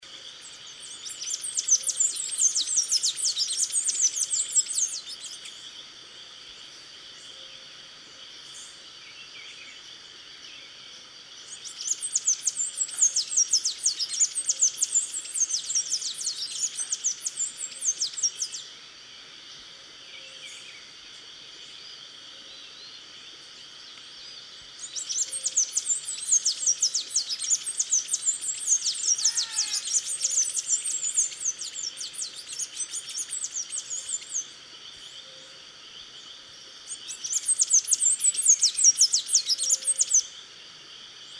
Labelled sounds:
Palm Tanager (Thraupis palmarum)
- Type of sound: song
- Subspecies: melanoptera
- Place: Saül, French Guiana
- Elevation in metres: 220
- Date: 2015-02-24 07:15